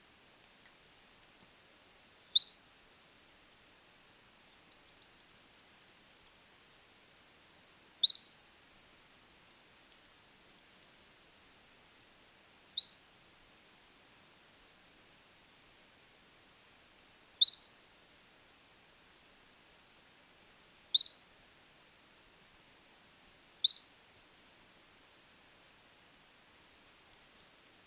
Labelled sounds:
Ochraceous Pewee (Contopus ochraceus)
- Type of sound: song